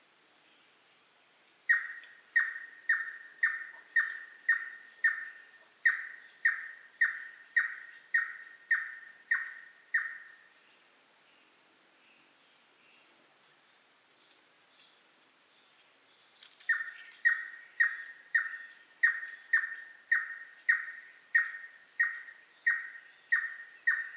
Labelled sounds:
Greater Racket-tailed Drongo (Dicrurus paradiseus)
- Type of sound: call